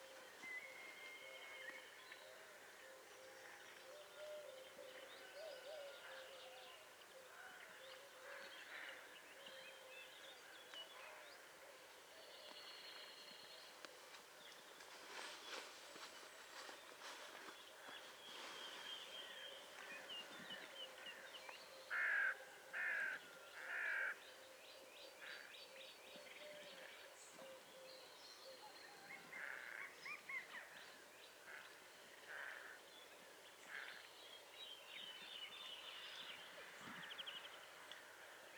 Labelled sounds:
California Quail (Callipepla californica)
- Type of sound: song